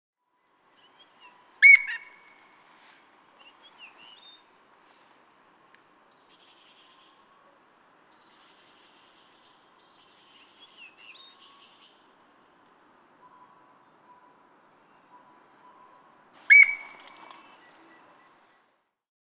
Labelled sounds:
Scaly-bellied Woodpecker (Picus squamatus)
- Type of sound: call
- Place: Chopta, Kedarnath NP, Uttarakhand, India
- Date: 2019-04-18 08:30